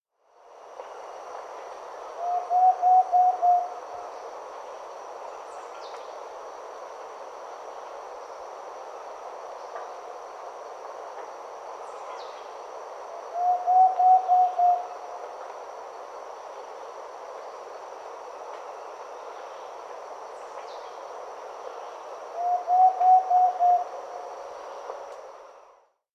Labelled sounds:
Thrush-like Antpitta (Myrmothera campanisona)
- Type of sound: song
- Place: Pantiacolla Lodge, Madre de Dios, Peru
- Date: 2009-07-28 08:30
- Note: ID certainty 100%. (Archiv. tape 545 side A track 138 seq. A)